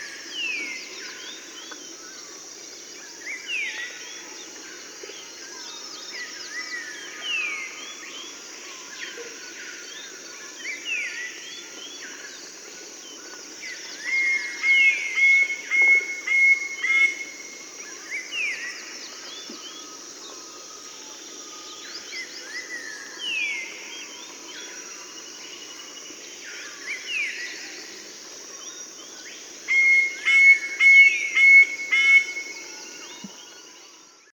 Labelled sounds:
Ringed Woodpecker (Celeus torquatus)
- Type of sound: song